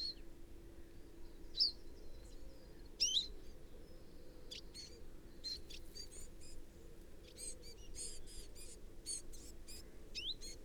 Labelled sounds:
Common Chiffchaff (Phylloscopus collybita)
- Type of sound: call